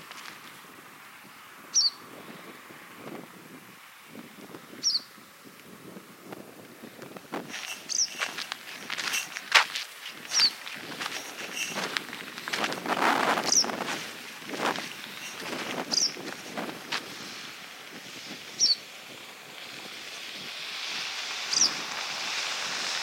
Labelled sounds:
Western Yellow Wagtail (Motacilla flava)
- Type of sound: call